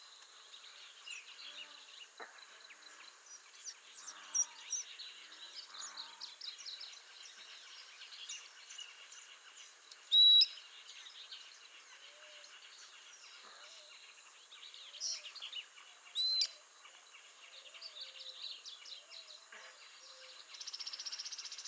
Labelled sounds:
Northern Beardless Tyrannulet (Camptostoma imberbe)